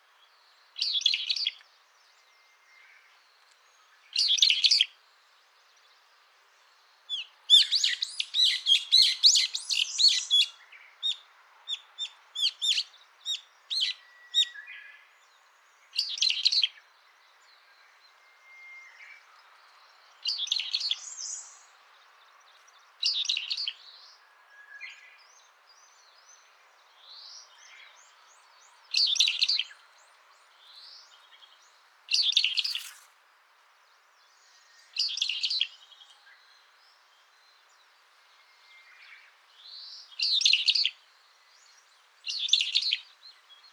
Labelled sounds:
Brown-eared Bulbul (Hypsipetes amaurotis)
- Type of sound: call
- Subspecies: amaurotis
- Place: Izu Cape, Miyakejima, Japan
- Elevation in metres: 20
- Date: 2009-06-08 17:30
- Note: One in native shrubland with scattered trees. Normalised, 8dB NR, 12dB HP 800kHz